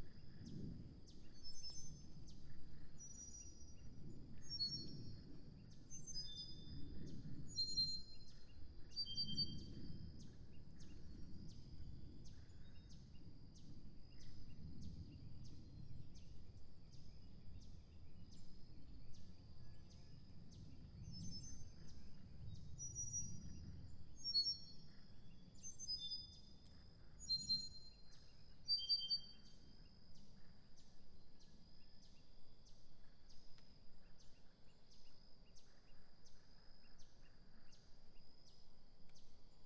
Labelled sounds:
Andean Solitaire (Myadestes ralloides)
- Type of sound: song